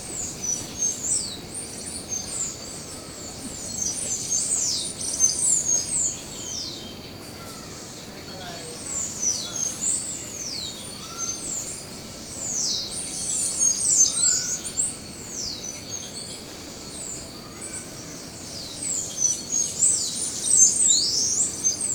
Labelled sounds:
Bananaquit (Coereba flaveola)
- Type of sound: song